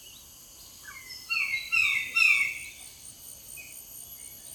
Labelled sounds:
Checker-throated Woodpecker (Chrysophlegma mentale)
- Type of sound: song
- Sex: male
- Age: adult
- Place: KM12 Viewpoint, Bala Sector, Hala-Bala Wildlife Sanctuary, Thailand
- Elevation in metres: 440
- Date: 2022-07-01 09:30